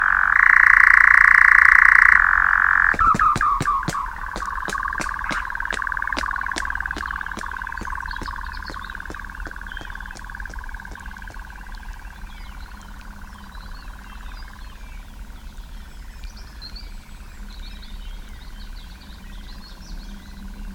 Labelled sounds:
European Nightjar (Caprimulgus europaeus)
- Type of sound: song
- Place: Ahlen-Falkenberger Moor, Lower Saxony, Germany
- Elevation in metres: 0
- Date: 2023-06-05 00:00